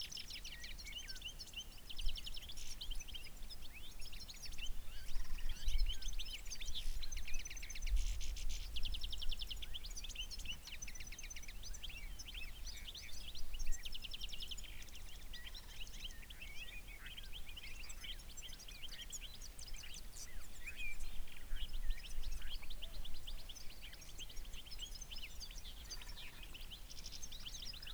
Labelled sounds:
European Goldfinch (Carduelis carduelis)
- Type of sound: song